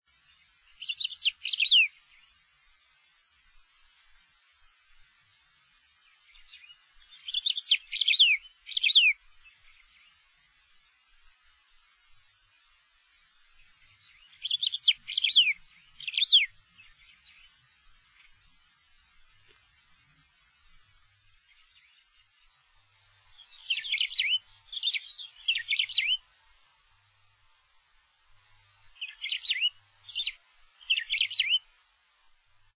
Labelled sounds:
Black-throated Saltator (Saltatricula atricollis)
- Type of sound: song
- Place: Fazenda Baixo da Lasca, Francisco Sá, Minas Gerais, Brazil
- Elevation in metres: 650
- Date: 2001-01-27 11:00
- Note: Songs of two or three perched birds